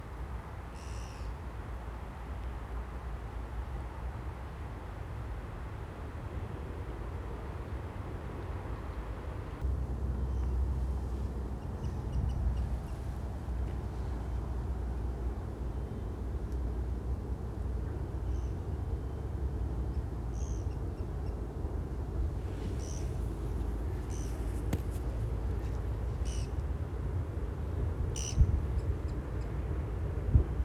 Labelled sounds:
Japanese Pygmy Woodpecker (Yungipicus kizuki)
- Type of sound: call, flight call
- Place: Siping Botanical Garden, Siping, Jilin, China
- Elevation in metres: 200
- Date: 2023-04-13 08:00